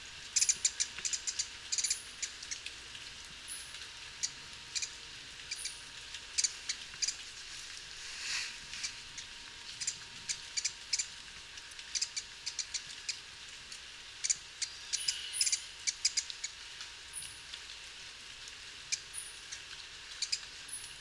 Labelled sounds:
Azure-crowned Hummingbird (Saucerottia cyanocephala)
- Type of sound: call
- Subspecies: cyanocephala
- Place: Xalapa-Enríquez, Xalapa, Veracruz, Mexico
- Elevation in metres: 1400
- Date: 2021-01-17 07:00